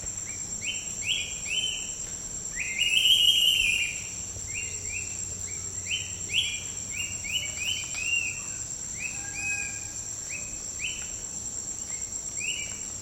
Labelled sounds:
Bright-rumped Attila (Attila spadiceus)
- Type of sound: call